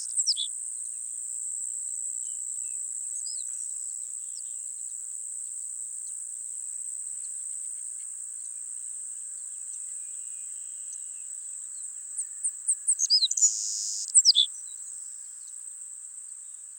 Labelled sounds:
Savannah Sparrow (Passerculus sandwichensis)
- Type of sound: song